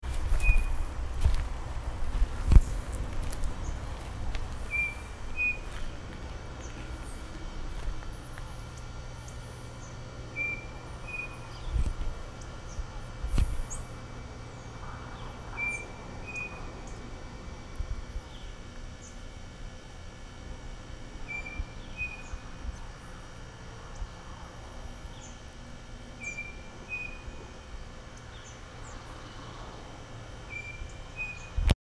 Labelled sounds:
Striped Cuckoo (Tapera naevia)
- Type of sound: song
- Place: Israelândia, Israelândia, Goiás, Brazil
- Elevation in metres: 420
- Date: 2016-08-20 07:58
- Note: Atop Pesque-Pague Pirarucu, with Erika Valadão and Márcia Pâmela Carvalho